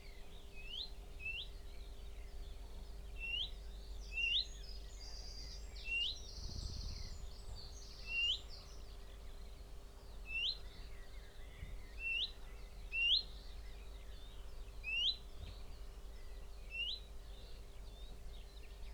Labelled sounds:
Willow Warbler (Phylloscopus trochilus)